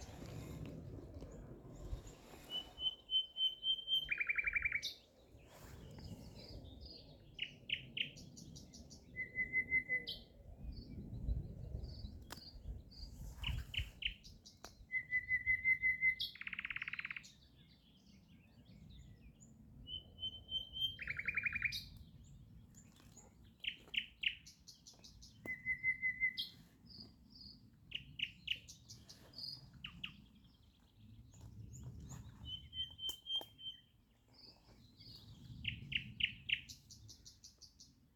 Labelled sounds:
Thrush Nightingale (Luscinia luscinia)